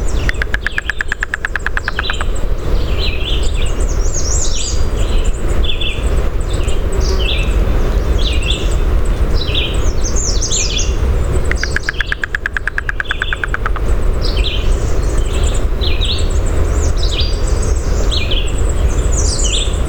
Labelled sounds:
Yellow-billed Cuckoo (Coccyzus americanus)
- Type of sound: call